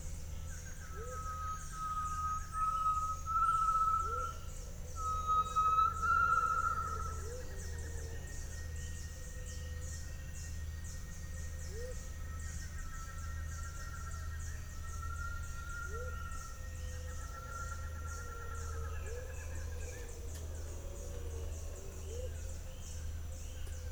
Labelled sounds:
Great Tinamou (Tinamus major)
- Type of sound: song
- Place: Pipeline Road, Soberania National Park, Panama
- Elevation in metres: 50
- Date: 2017-04-05 06:02
- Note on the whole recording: At least two tinamous singing at ground level within the dark forest. Many howler monkeys calling in the distance